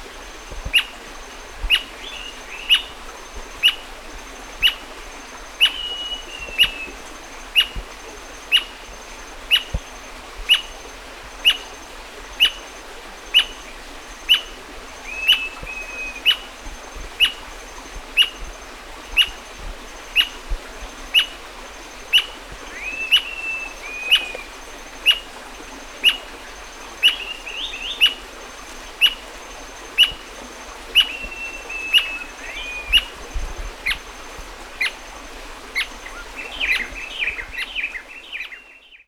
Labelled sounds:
Brasilia Tapaculo (Scytalopus novacapitalis)